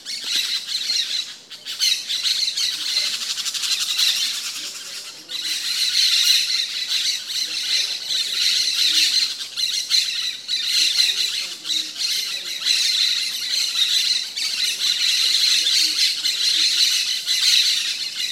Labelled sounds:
Orange-chinned Parakeet (Brotogeris jugularis)
- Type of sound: call, flight call
- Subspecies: jugularis
- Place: Gamboa Rainforest Resort, Gamboa, Colón Province, Panama
- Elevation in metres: 50
- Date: 2019-07-04 14:30
- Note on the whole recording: Mainly perched calls from a flock of c.35 birds